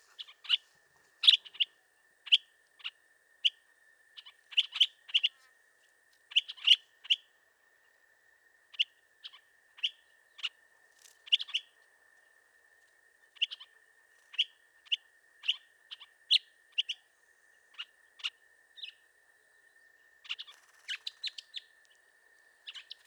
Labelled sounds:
Grey Silky-flycatcher (Ptiliogonys cinereus)
- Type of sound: call
- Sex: female, male
- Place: San Agustín Etla, San Agustín Etla, Oaxaca, Mexico
- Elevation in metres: 1800
- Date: 2021-05-02 10:30